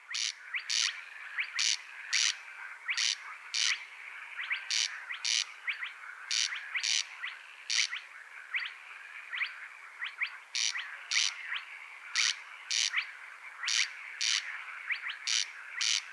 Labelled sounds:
Corn Crake (Crex crex)
- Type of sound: song
- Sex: male
- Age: adult
- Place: Sobibór Forest, Włodawa, włodawski, lubelskie, Poland
- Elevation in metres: 170
- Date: 2021-05-24 22:10
- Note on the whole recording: meadow flooded